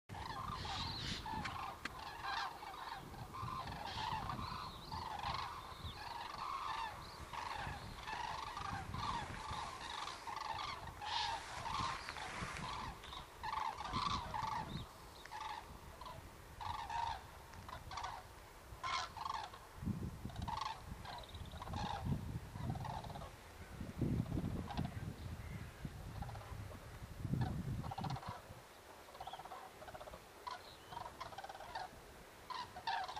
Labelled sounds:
Common Crane (Grus grus)
- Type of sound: call
- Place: Črna vas, Ljubljansko barje, Ljubljana, Slovenia
- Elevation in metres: 280
- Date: 2018-01-06 11:00